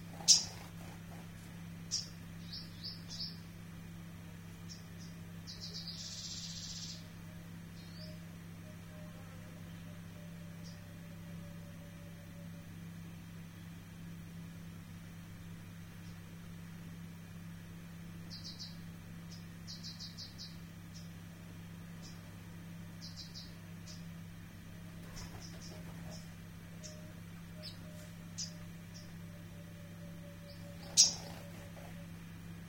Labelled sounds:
White-bellied Sunbird (Cinnyris talatala)
- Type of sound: call